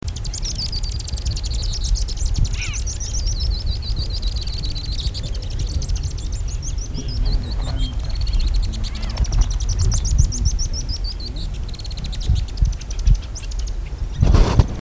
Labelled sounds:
Wedge-tailed Hillstar (Oreotrochilus adela)
- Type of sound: flight call
- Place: JuJuy, Argentina
- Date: 2004-10-30
- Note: Two birds in aerial clash